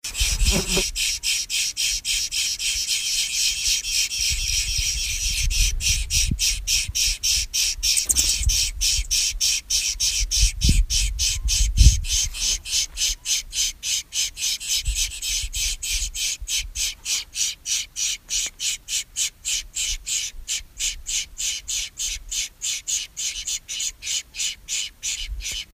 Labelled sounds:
Patagonian Yellow Finch (Sicalis lebruni)
- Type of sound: begging call, call
- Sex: female
- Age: juvenile
- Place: Laguna LA4, Meseta Buenos Aires, Santa Cruz, Argentina
- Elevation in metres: 1400
- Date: 2017-01-31 12:30
- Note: Nestlings begging and adult female emerges from nest and gives high pitch calls at about 0:08. Same birds at XC371297 but sound just a bit different at 3 days older. Amplified with Audacity